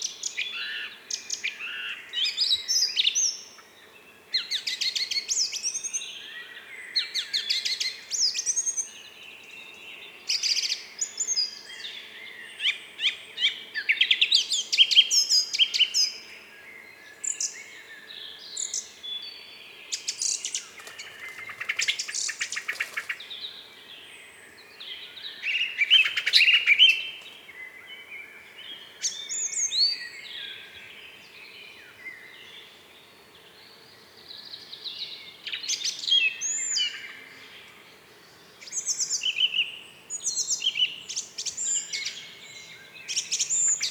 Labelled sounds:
Song Thrush (Turdus philomelos)
- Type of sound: song